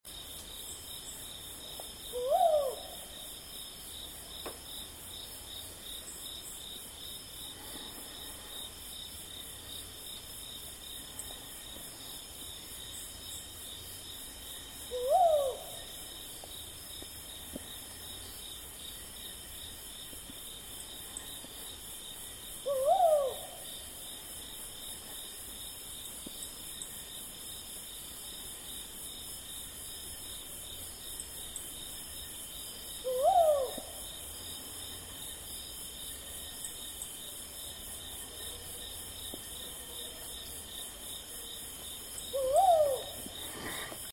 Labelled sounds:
African Wood Owl (Strix woodfordii)
- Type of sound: call
- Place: Mabira forest, Mukono, Central Region, Uganda
- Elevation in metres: 1300
- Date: 2012-06-05 22:30